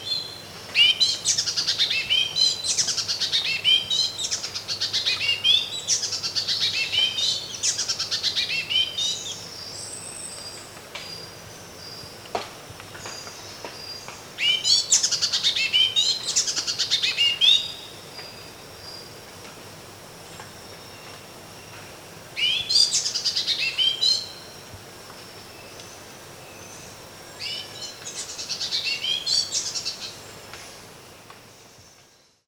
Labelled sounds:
Tawny-faced Gnatwren (Microbates cinereiventris)
- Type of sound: call